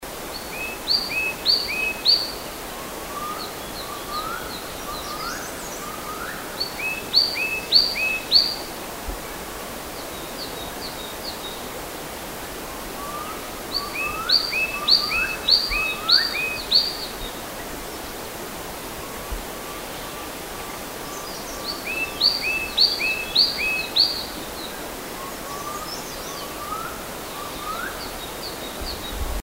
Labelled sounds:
Green-backed Tit (Parus monticolus)
- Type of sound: call
- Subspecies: monticolus
- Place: Jungle Lore Birding Lodge, Pangot, Uttarakhand, India
- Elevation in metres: 2500
- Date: 2011-03-03